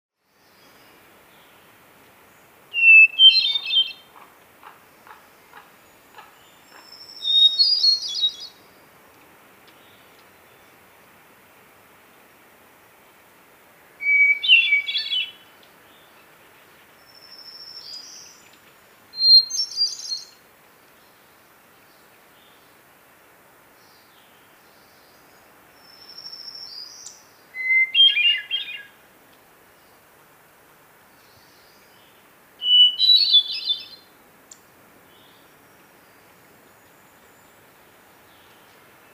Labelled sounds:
Hermit Thrush (Catharus guttatus)
- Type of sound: song
- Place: Cutler Coast Unit Preserve, Cutler, Washington County, Maine, United States
- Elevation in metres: 30
- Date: 2012-05-23 11:31